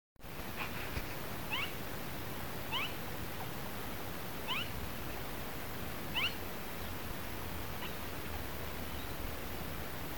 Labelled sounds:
Western Marsh Harrier (Circus aeruginosus)
- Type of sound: song
- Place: Uppsala, Uppsala län, Sweden
- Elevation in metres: 10
- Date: 2021-05-01 17:00